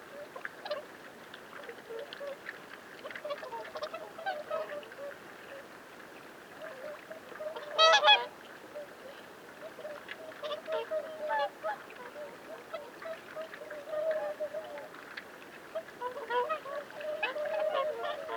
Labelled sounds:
Whooper Swan (Cygnus cygnus)
- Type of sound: call